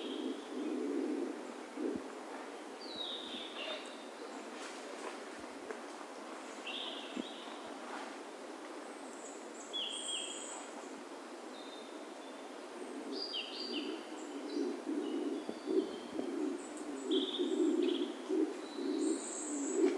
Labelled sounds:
Bolle's Pigeon (Columba bollii)
- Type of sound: song